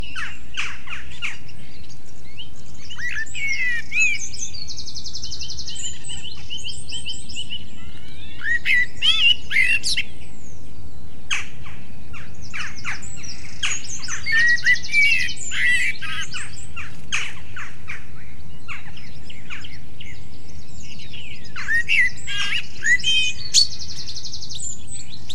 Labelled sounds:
Common Blackbird (Turdus merula)
- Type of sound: song
- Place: Ireland (near Buttevant), Cork, County Cork, Ireland
- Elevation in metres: 90
- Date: 2021-03-31 10:00